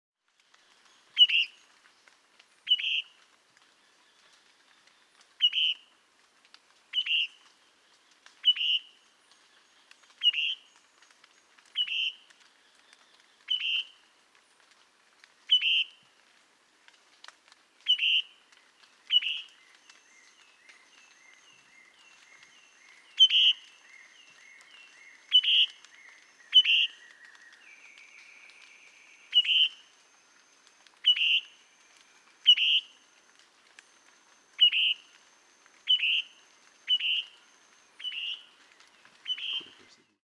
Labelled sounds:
White-breasted Wood Wren (Henicorhina leucosticta)